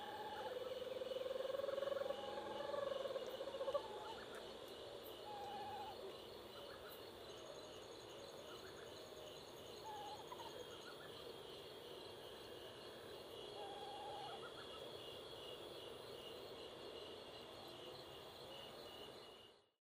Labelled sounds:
Eastern Screech Owl (Megascops asio)
- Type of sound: song